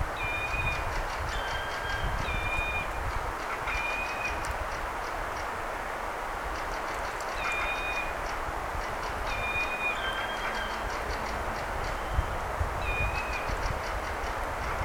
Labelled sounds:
Black Woodpecker (Dryocopus martius)
- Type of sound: call